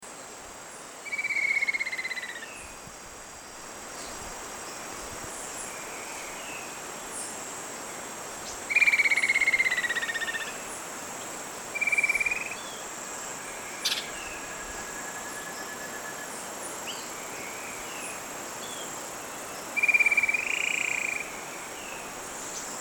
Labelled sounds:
Spot-crowned Antvireo (Dysithamnus puncticeps)
- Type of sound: song
- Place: agua clara, Buenaventura, Valle del Cauca, Colombia
- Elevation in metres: 150
- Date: 2017-08-31 08:30